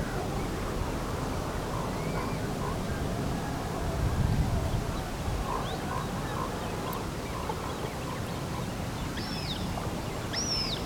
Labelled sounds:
Western Marsh Harrier (Circus aeruginosus)
- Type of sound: begging call